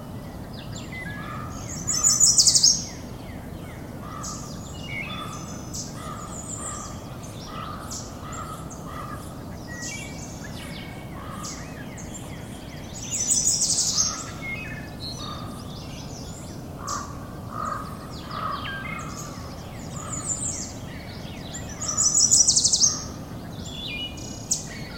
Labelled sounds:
Hermit Thrush (Catharus guttatus)
- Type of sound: song